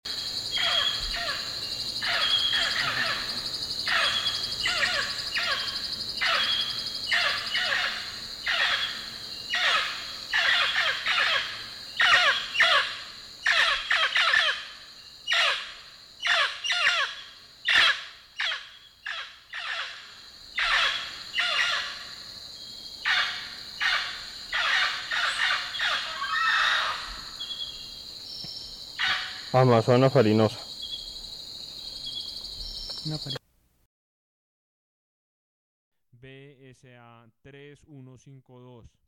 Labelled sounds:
Southern Mealy Amazon (Amazona farinosa)